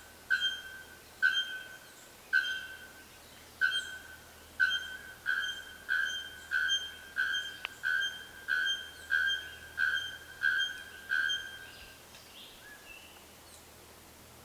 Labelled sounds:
Bare-throated Bellbird (Procnias nudicollis)
- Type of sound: song